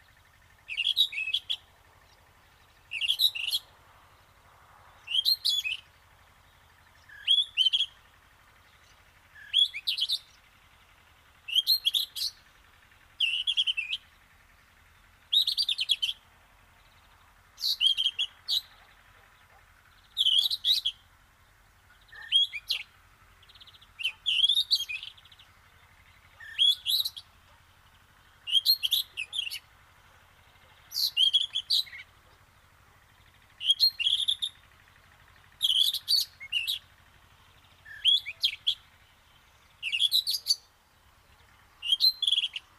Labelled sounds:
Rufous-tailed Scrub Robin (Cercotrichas galactotes)
- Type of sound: song